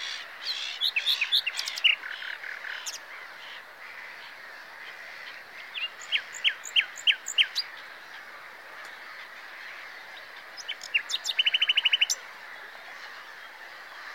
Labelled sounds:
Common Nightingale (Luscinia megarhynchos)
- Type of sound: song